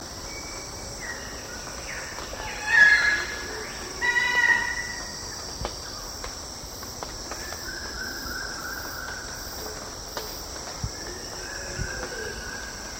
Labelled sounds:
New Guinea Scrubfowl (Megapodius decollatus)
- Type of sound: song
- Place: Waropen Atas, Papua, Indonesia
- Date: 2007-05-04 08:08